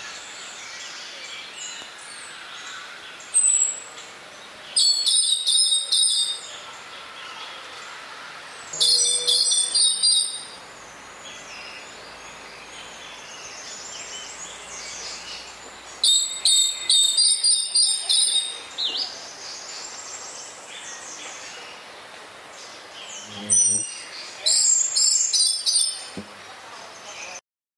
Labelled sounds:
Blacksmith Thrush (Turdus subalaris)
- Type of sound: song